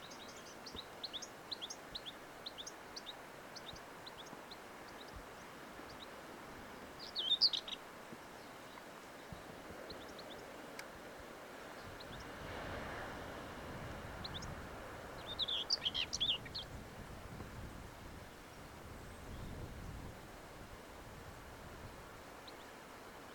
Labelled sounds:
Common Whitethroat (Curruca communis)
- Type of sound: song